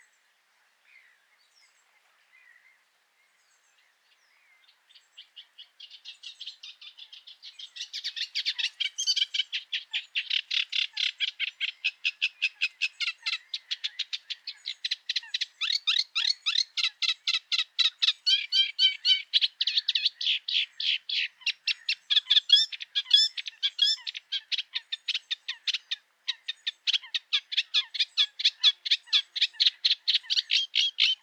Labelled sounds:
Eurasian Reed Warbler (Acrocephalus scirpaceus)
- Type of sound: song
- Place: Hensies, Hainaut, Wallonie, Belgium
- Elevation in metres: 20
- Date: 2019-05-22 08:00